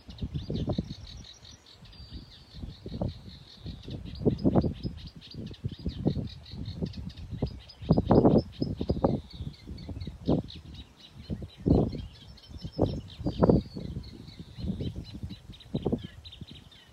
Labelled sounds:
Eurasian Reed Warbler (Acrocephalus scirpaceus)
- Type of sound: song